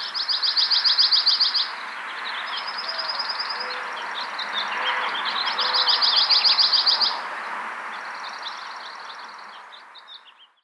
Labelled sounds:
Dark-eyed Junco (Junco hyemalis)
- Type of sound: song